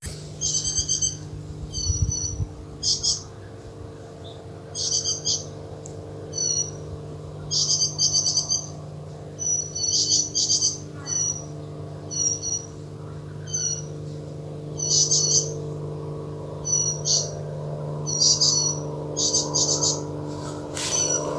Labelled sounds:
Canary White-eye (Zosterops luteus)
- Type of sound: song
- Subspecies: luteus
- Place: Lee Point, Darwin Municipality, Northern Territory, Australia
- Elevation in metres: 10
- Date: 2021-07-20 07:48
- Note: bird calling from mangroves